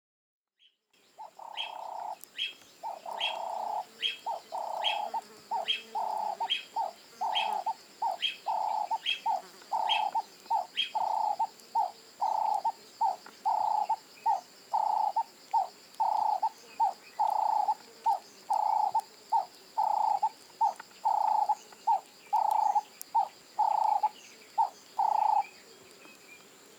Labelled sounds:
Ring-necked Dove (Streptopelia capicola)
- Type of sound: song
- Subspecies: tropica
- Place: Ruma National Park, Kenya
- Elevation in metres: 1200
- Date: 2020-03-06 11:30